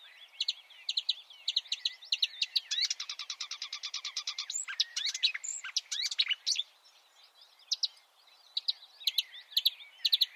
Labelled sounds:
Marsh Warbler (Acrocephalus palustris)
- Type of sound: song